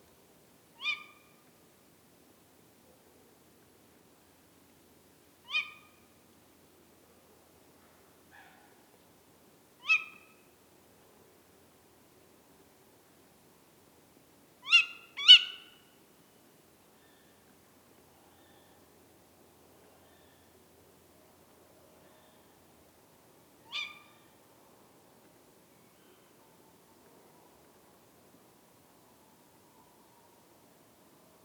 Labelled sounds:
Tawny Owl (Strix aluco)
- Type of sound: call